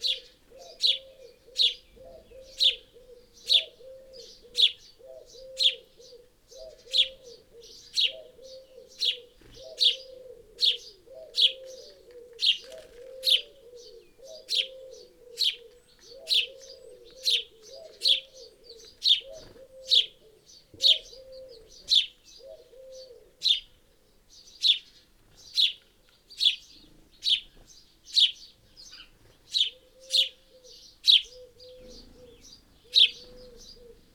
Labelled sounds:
Eurasian Tree Sparrow (Passer montanus)
- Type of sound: call